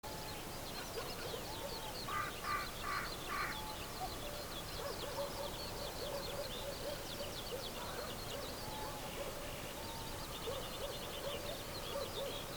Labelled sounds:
Eurasian Skylark (Alauda arvensis)
- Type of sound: song
- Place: Khonuu, Momskiy Natsional'nyy Ulus, Respublika Sakha (Yakutiya), Russian Federation
- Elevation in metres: 200
- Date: 2021-06-07 07:00